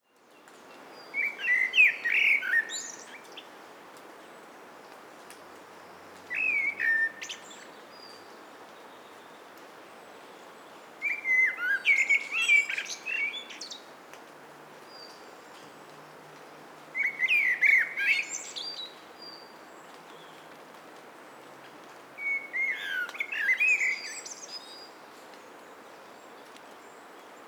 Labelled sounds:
Common Blackbird (Turdus merula)
- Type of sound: song
- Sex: male
- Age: adult
- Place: Bielsko-Biała (near Bielsko-Biala), Bielsko-Biała, Silesian Voivodeship, Poland
- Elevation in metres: 500
- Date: 2022-05-08 10:00
- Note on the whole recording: Mixed mountain forest, after rain, ME 66, Tascam DR-100 MK III